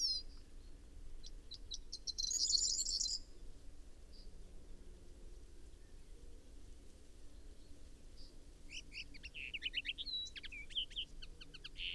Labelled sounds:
Common Linnet (Linaria cannabina)
- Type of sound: song
- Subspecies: cannabina
- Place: Ryedale District (near Helperthorpe), North Yorkshire, England, United Kingdom
- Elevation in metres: 80
- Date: 2018-07-17 05:49